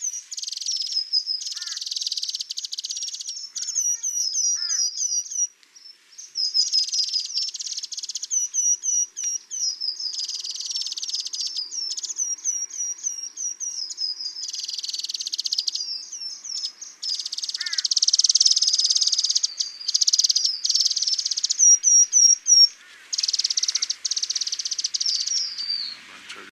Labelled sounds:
Brown-throated Fulvetta (Fulvetta ludlowi)